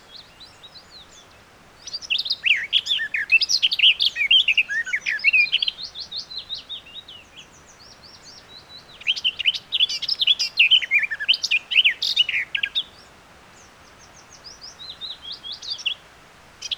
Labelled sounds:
Garden Warbler (Sylvia borin)